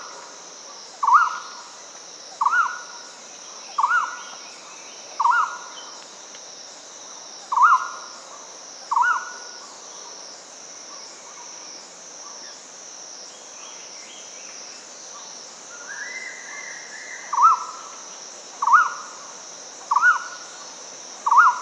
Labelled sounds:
Necklaced Barbet (Psilopogon auricularis)
- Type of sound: song